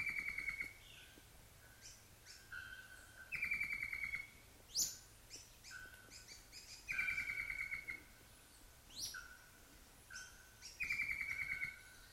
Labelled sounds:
Speckle-breasted Antpitta (Cryptopezus nattereri)
- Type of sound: call